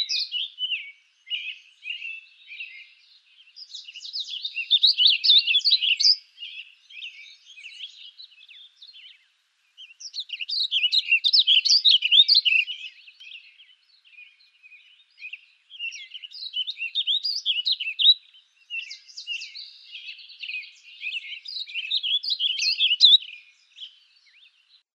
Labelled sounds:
Warbling Vireo (Vireo gilvus)
- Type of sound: song